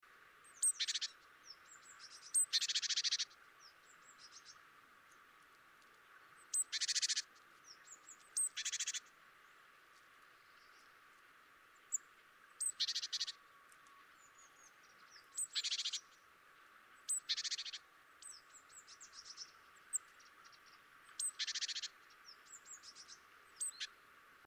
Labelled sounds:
Great Tit (Parus major)
- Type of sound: call
- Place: Hammarsudden, Brevik, Västergötland, Sweden